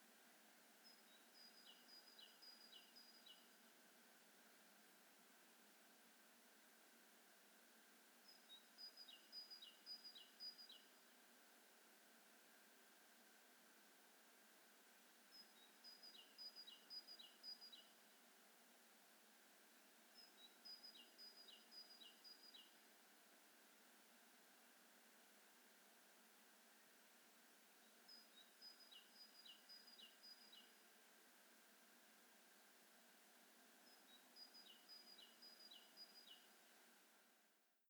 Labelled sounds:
Great Tit (Parus major)
- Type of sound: song